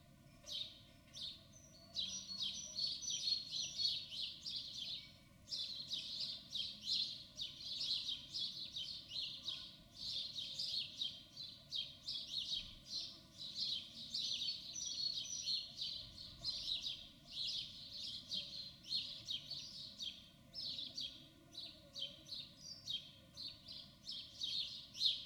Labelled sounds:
House Sparrow (Passer domesticus)